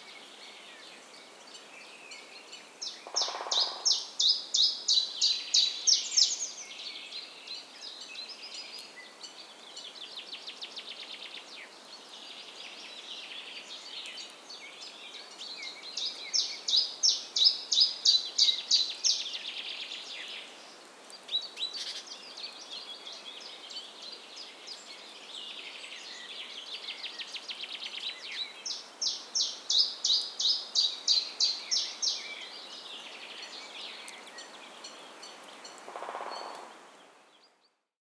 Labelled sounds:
Common Chiffchaff (Phylloscopus collybita)
- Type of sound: song